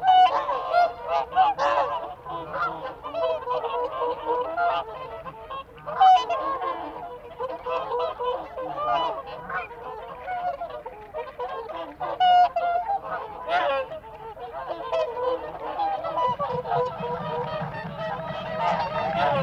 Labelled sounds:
Whooper Swan (Cygnus cygnus)